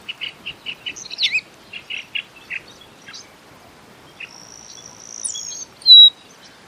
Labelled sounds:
Pectoral Sandpiper (Calidris melanotos)
- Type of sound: song
- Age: adult
- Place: Mostardas, Rio Grande do Sul, Brazil
- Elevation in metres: 10
- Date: 2021-11-10 7:51